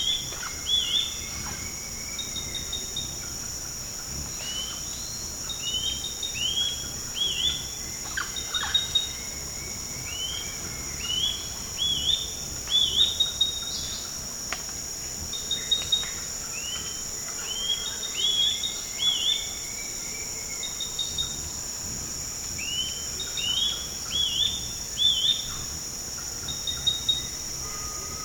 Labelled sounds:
Grey-crowned Flatbill (Tolmomyias poliocephalus)